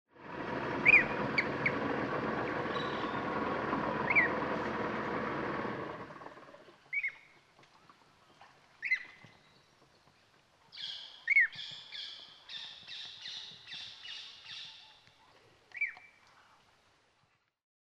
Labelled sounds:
Blue-cheeked Bee-eater (Merops persicus)
- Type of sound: call
- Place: Tendaba, Kiang Central, North Bank Division, Gambia
- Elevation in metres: 10
- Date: 2018-06-21 08:00